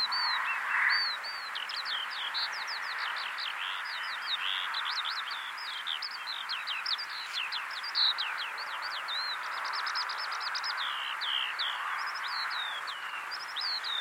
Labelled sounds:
Eurasian Skylark (Alauda arvensis)
- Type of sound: song